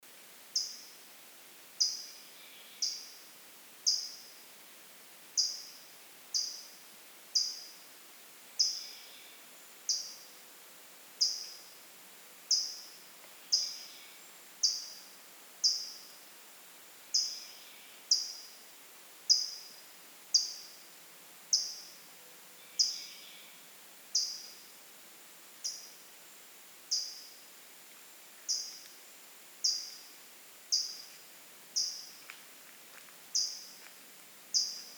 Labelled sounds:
Hooded Warbler (Setophaga citrina)
- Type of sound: call
- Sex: male
- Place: Roan Mountain, Carter County, Tennessee, United States
- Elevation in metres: 800
- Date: 2016-08-07 13:56
- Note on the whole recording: Continuous call series from an adult male. The recording begins a little quiet, but gradually builds in volume as the bird moves closer